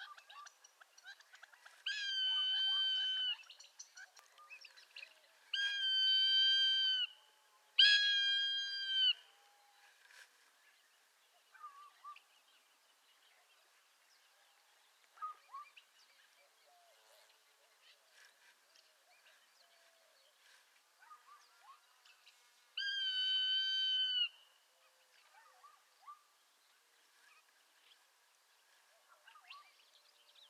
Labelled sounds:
Swainson's Hawk (Buteo swainsoni)
- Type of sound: call